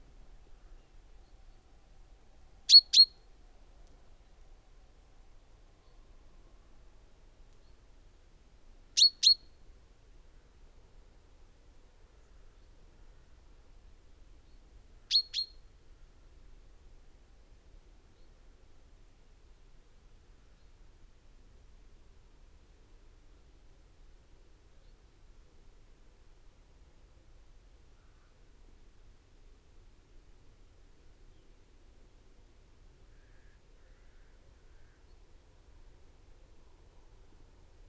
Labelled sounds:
Common Chaffinch (Fringilla coelebs)
- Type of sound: call
- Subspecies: coelebs
- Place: Ryedale District (near Helperthorpe), North Yorkshire, England, United Kingdom
- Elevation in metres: 80
- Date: 2022-01-23 08:02